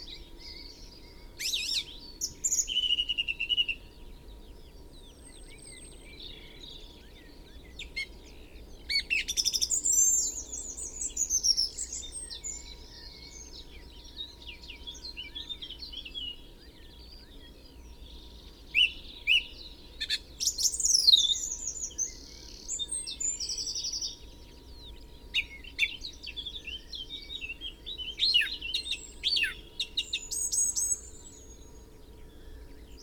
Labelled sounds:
Song Thrush (Turdus philomelos)
- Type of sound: song